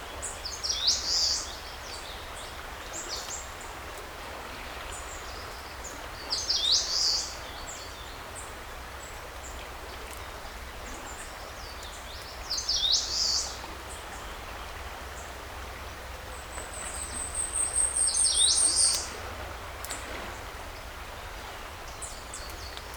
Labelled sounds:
Asian Stubtail (Urosphena squameiceps)
- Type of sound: song